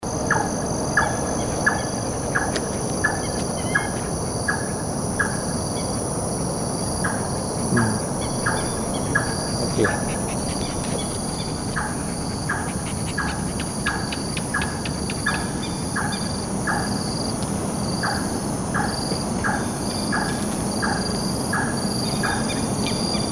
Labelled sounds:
Red-wattled Lapwing (Vanellus indicus)
- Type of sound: call
- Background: Large-tailed Nightjar (Caprimulgus macrurus)
- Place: Murnane Reservoir, Singapore
- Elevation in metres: 60
- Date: 2016-11-11 07:00